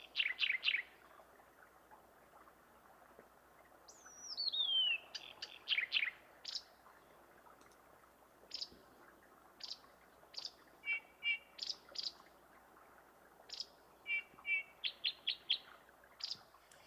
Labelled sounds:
Blyth's Reed Warbler (Acrocephalus dumetorum)
- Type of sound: song